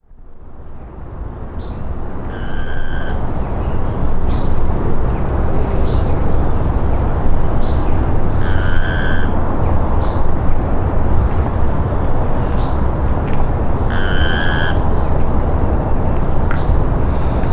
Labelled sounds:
Southern Bentbill (Oncostoma olivaceum)
- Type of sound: call
- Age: adult
- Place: Metropolitan Park, Panama city, Panama
- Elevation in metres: 100
- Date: 2016-10-28 07:10